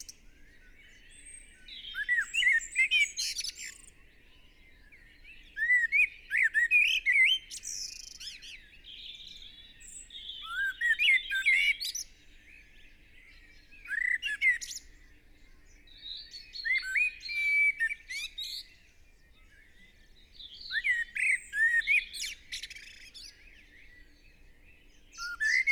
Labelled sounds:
Common Blackbird (Turdus merula)
- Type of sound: song